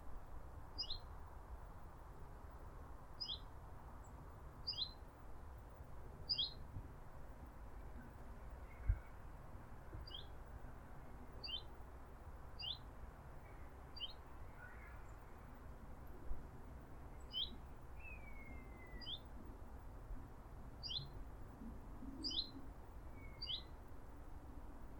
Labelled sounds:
Common Chiffchaff (Phylloscopus collybita)
- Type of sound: call
- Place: Geel, Antwerpen, Vlaanderen, Belgium
- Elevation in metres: 20
- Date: 2016-12-26 12:05